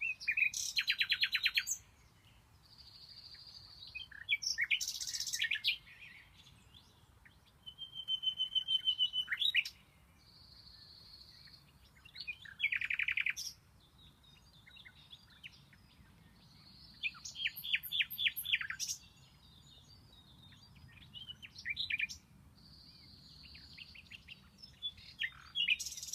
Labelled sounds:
Common Nightingale (Luscinia megarhynchos)
- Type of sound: song